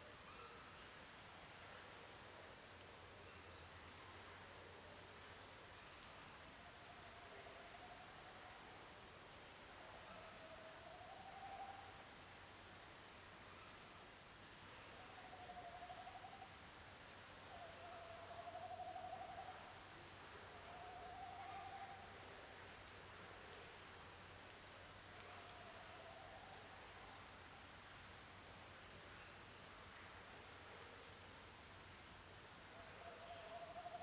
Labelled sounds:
Tawny Owl (Strix aluco)